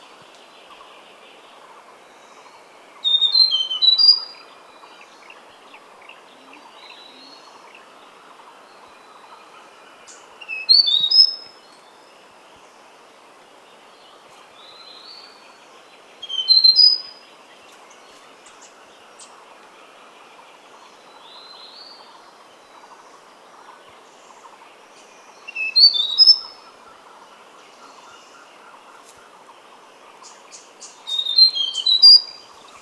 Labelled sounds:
Yellow-bellied Warbler (Abroscopus superciliaris)
- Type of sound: song